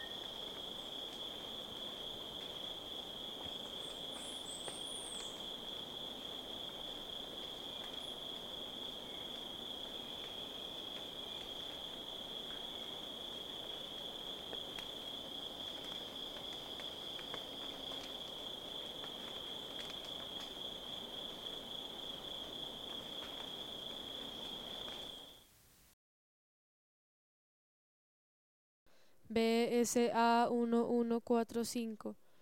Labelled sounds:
Little Tinamou (Crypturellus soui)
- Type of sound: song